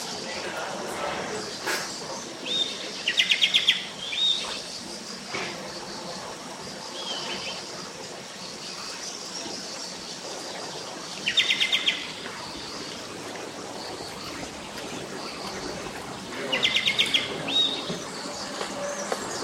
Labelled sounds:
Indian Blackbird (Turdus simillimus)
- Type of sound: song
- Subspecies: nigropileus
- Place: Lonavla, Pune, Maharashtra, India
- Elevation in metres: 600
- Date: 2011-08-07 08:00